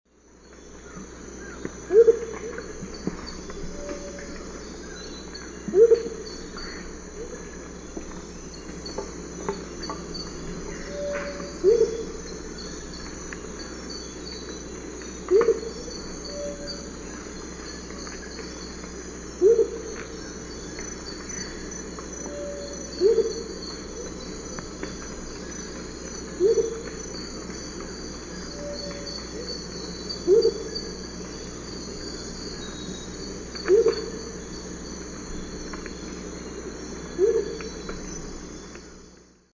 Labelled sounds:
Amazonian Motmot (Momotus momota)
- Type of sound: song
- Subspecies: microstephanus
- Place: Sucumbíos: 'La Selva Jungle Lodge', n bank Río Napo, Ecuador
- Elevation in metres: 220